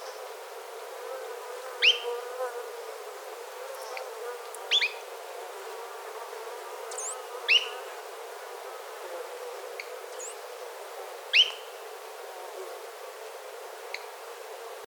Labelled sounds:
Stripe-necked Tody-Tyrant (Hemitriccus striaticollis)
- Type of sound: call